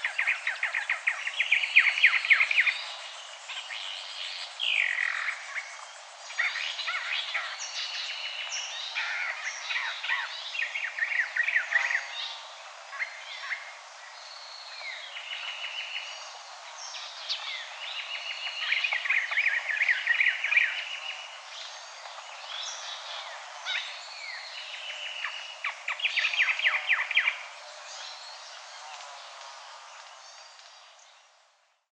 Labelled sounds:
Brown-crowned Tchagra (Tchagra australis)
- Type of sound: song